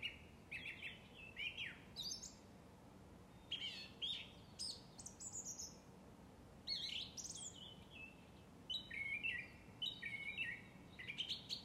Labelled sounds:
Song Thrush (Turdus philomelos)
- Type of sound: song